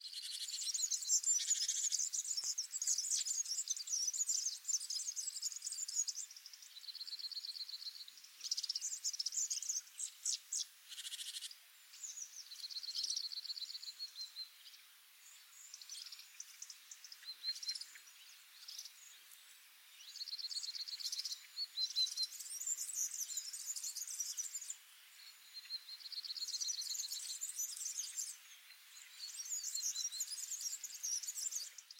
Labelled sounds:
European Serin (Serinus serinus)
- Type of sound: call, song
- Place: Asserans, Farges, Ain, France
- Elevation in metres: 460
- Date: 2014-10-12 12:00
- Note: Doesn't sing very often here in autumn